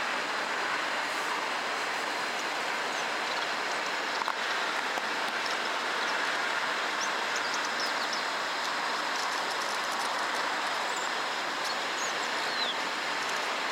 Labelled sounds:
Black Redstart (Phoenicurus ochruros)
- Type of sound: subsong